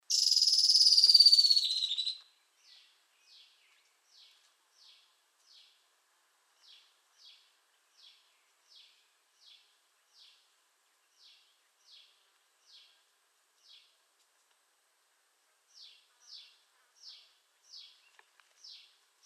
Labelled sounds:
White-striped Woodcreeper (Lepidocolaptes leucogaster)
- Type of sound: song
- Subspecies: umbrosus
- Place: Mesa El Campanero, Yécora, Sonora, Mexico
- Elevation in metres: 2100
- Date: 2018-07-28 13:11